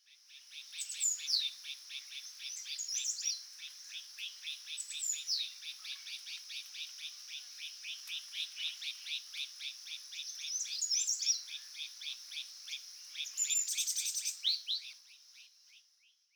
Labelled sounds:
Green-backed Tit (Parus monticolus)
- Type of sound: call
- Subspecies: yunnanensis
- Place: Nagarkot (south), Kavrepalanchok District, Bagmati Province, Nepal
- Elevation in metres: 2000
- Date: 2023-10-10 13:30
- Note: Bulbuls calling nearby assumed to be Himalayan (Red-vented also possible, but not seen in the area at time of recording)